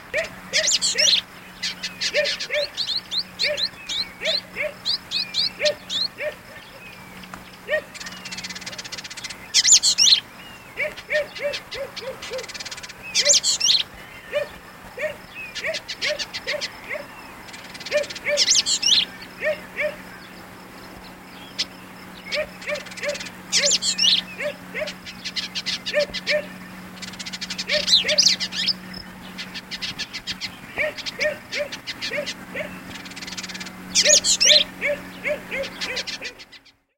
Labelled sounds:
Village Indigobird (Vidua chalybeata)
- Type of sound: song